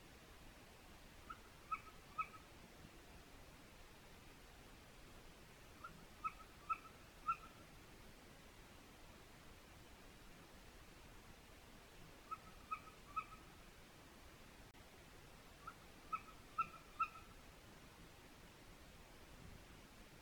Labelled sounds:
Tawny Owl (Strix aluco)
- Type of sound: call
- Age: juvenile
- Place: Gmina Szudziałowo (near Ostrówek), sokólski, podlaskie, Poland
- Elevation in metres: 170
- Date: 2016-08-10 01:00